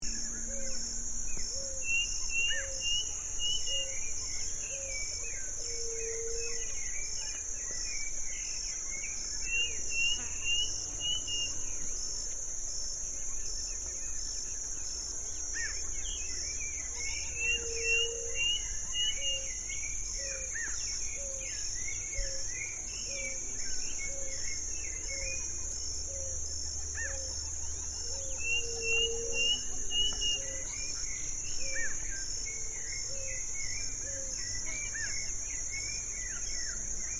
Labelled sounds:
Striped Cuckoo (Tapera naevia)
- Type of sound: song
- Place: Reserva Ecológica de Guapi Açu (REGUA), RJ, Brazil
- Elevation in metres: 30
- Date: 2011-11-21 17:40
- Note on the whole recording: Somewhat louder (and closer) sample of the same bird as in XC131320. Recorded from the footpaths around the large wetlands near the lodge